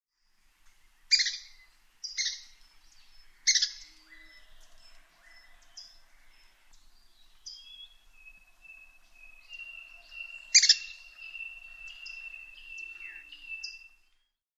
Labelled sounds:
Stub-tailed Spadebill (Platyrinchus cancrominus)
- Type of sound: call
- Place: PN Yaxhá, Petén, Guatemala
- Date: 2024-02-20 07:00